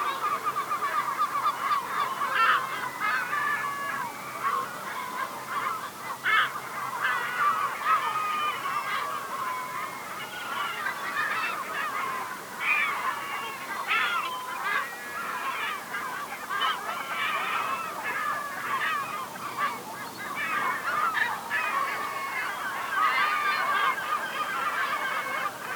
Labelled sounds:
Kelp Gull (Larus dominicanus)